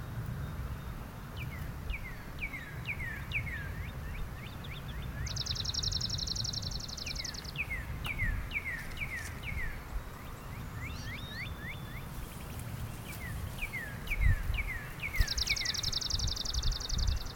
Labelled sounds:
Swamp Sparrow (Melospiza georgiana)
- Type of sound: song